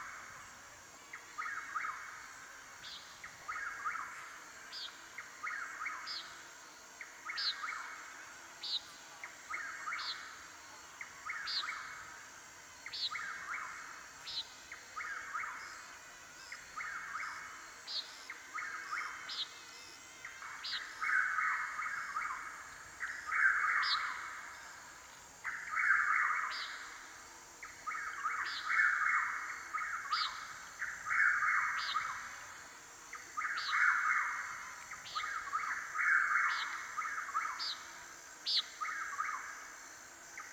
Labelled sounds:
Chuck-will's-widow (Antrostomus carolinensis)
- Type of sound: song